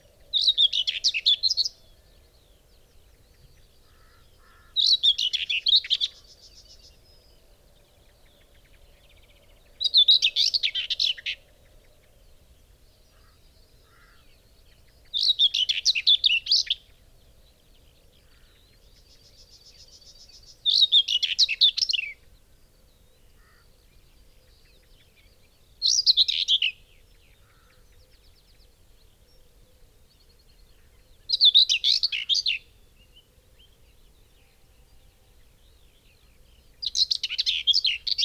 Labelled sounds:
Common Whitethroat (Curruca communis)